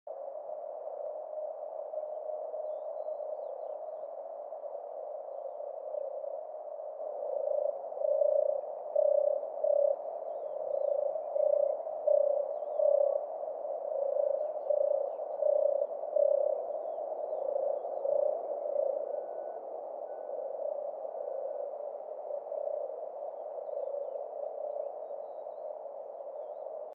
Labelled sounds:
European Turtle Dove (Streptopelia turtur)
- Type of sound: song
- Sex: male
- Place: loma del acebuchal, sevilla, andalucía, Spain
- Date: 2015-05-23
- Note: Muy filtrado por mi amigo Jesús López y con una subida de volumen. El canto de esta ave es difícil de grabar sin micros parabólicos. Este lugar es un antiguo vertedero de residuos tóxicos, sobre todo uralita, que se ha restaurado creando una plantación de árboles variados y una laguna